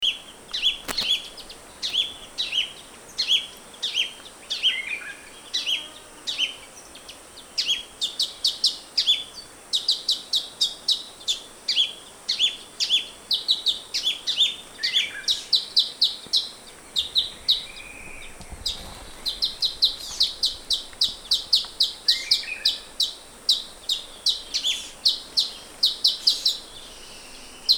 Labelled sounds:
Bronzy Sunbird (Nectarinia kilimensis)
- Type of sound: call
- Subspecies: arturi
- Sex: female
- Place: Malawi, Nyika NP, grassland nr border, Chama
- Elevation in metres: 2100
- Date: 2015-11-30 11:22